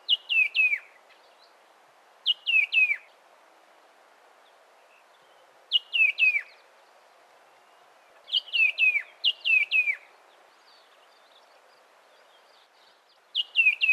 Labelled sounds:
Grey Tit (Melaniparus afer)
- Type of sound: song